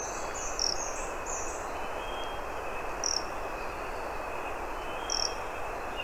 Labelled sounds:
Merida Sunangel (Heliangelus spencei)
- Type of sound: call
- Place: Pico Humboldt trail, Merida, Venezuela
- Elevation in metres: 2000
- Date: 1997-04-19 09:15
- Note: ID certainty 100%. (Archiv. tape 59 side A track 32 seq. B)